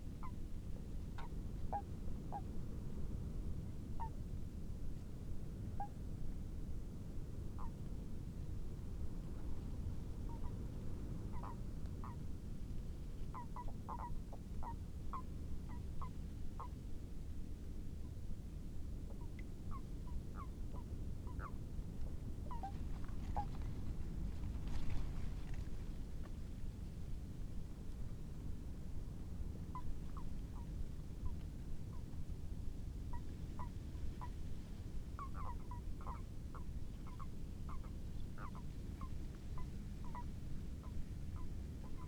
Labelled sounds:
Common Toad (Bufo bufo)
- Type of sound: advertisement call